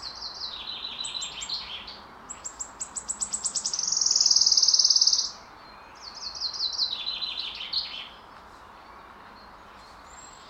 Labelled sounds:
Wood Warbler (Phylloscopus sibilatrix)
- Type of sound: song